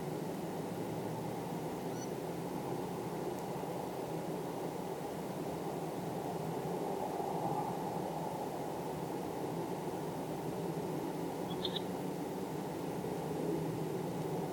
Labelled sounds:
Fieldfare (Turdus pilaris)
- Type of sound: call, flight call, nocturnal flight call
- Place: Great Britain (near Meppershall), Central Bedfordshire, England, United Kingdom
- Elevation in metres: 70
- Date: 2020-11-27 21:46
- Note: Recorder runs all night in garden